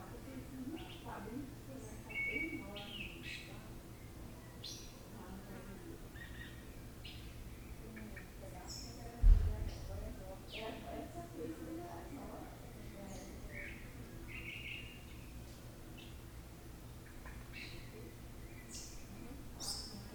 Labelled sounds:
Pale-breasted Thrush (Turdus leucomelas)
- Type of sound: song